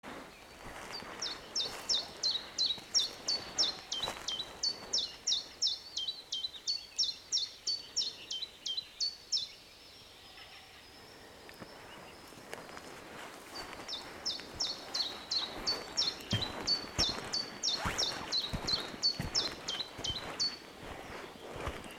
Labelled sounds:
Common Chiffchaff (Phylloscopus collybita)
- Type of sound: song
- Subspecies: abietinus
- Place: Kilemarskiy rayon, Mari El Republic, Russian Federation
- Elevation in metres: 100
- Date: 2018-05-04 13:30